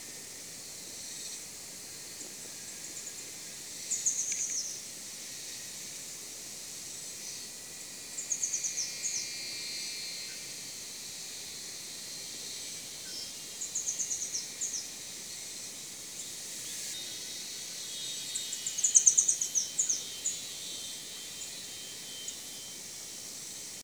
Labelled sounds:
Rufous-headed Tanager (Hemithraupis ruficapilla)
- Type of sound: subsong